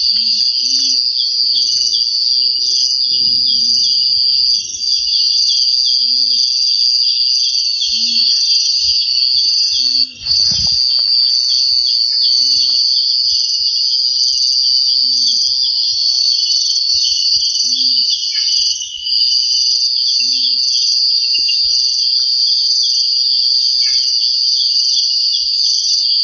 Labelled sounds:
Rufous Fishing Owl (Scotopelia ussheri)
- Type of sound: call